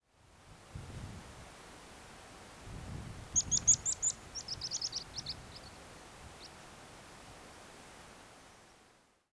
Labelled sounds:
Meadow Pipit (Anthus pratensis)
- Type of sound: flight call
- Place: Schlappinerjoch, Gargellen, Bez. Bludenz, Vorarlberg, Austria
- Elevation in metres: 2200
- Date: 2021-10-25 13:20